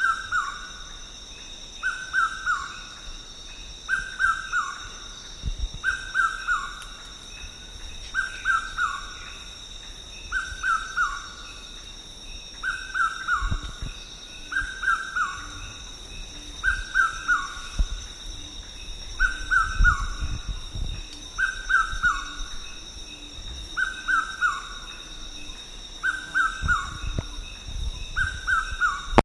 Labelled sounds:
Red-chested Cuckoo (Cuculus solitarius)
- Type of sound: song